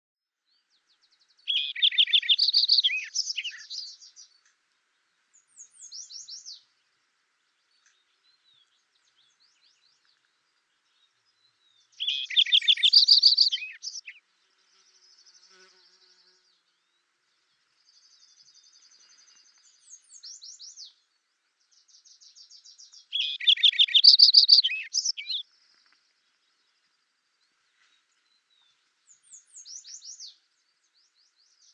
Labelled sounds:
Lincoln's Sparrow (Melospiza lincolnii)
- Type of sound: song
- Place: Teller road, Nome, Alaska, United States
- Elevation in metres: 10
- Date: 2016-06-01 08:00